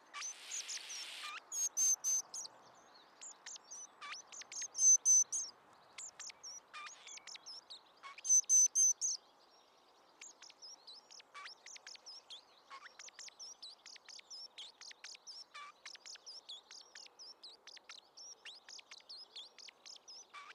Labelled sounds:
Long-tailed Tit (Aegithalos caudatus)